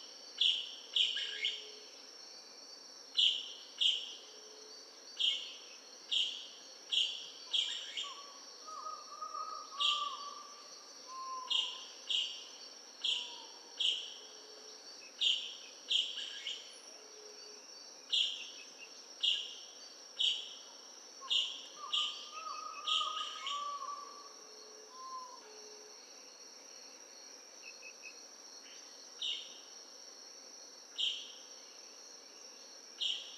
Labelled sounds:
Boat-billed Flycatcher (Megarynchus pitangua)
- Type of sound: dawn song